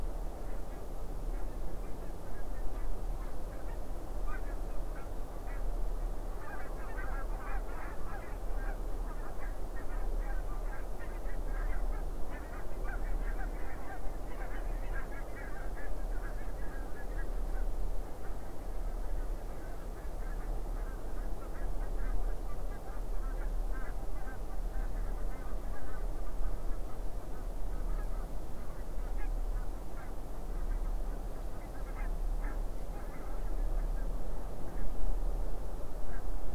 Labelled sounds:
Barnacle Goose (Branta leucopsis)
- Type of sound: nocturnal flight call
- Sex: female, male
- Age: adult
- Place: Kristinelund, Mörbylånga Municipality, Kalmar län, Sweden
- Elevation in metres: 20
- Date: 2022-05-12 23:19